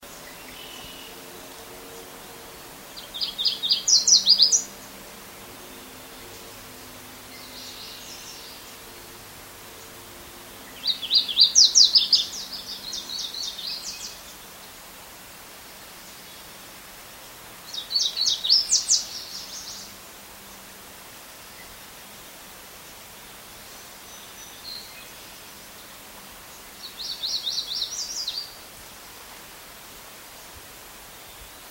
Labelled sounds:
American Yellow Warbler (Setophaga aestiva)
- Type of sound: song
- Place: Miner's Marsh, Kentville, Nova Scotia, Canada
- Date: 2015-07-04 12:20